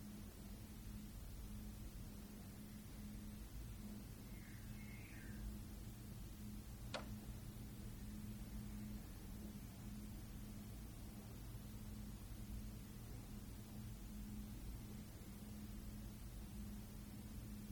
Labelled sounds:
Common Blackbird (Turdus merula)
- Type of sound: song